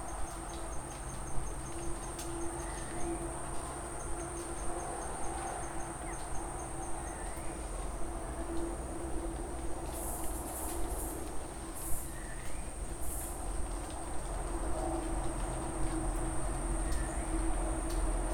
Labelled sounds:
Clay-colored Thrush (Turdus grayi)
- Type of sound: call